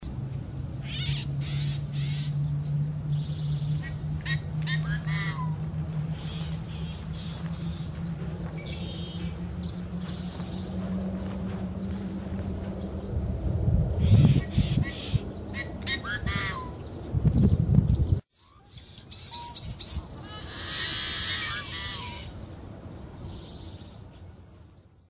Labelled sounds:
Yellow-headed Blackbird (Xanthocephalus xanthocephalus)
- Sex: male
- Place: Greater Vancouver A (near Richmond), Greater Vancouver, British Columbia, Canada
- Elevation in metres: 0
- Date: 2018-05-25 14:00
- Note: 2 typical calls followed by "skillsaw getting stuck in wood" sound